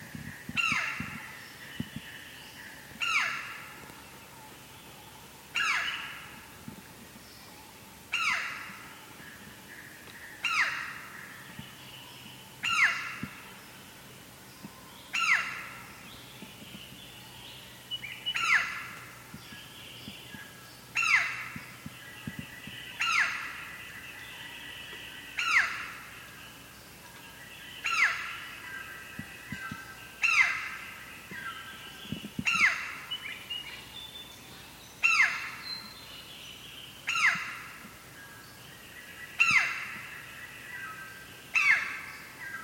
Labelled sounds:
White-bellied Woodpecker (Dryocopus javensis)
- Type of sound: call
- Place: Mae Ping, Thailand
- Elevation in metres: 440
- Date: 2015-02-25 08:30